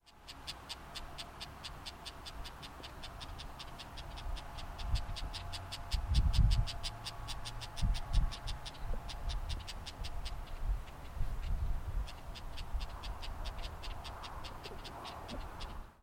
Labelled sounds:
Red-tailed Shrike (Lanius phoenicuroides)
- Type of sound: call
- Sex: male
- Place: Hilf - water treatment plant, Oman
- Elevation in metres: 10
- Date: 2016-09-15 09:00
- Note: Natural calls from male perched up high on dead pile of branches. Had just interacted aggressively with an immature on a neighbouring perch and succeeded in chasing the latter off. Both birds recently arrived migrants and forced close together by lack of suitable habitat in arid desert environment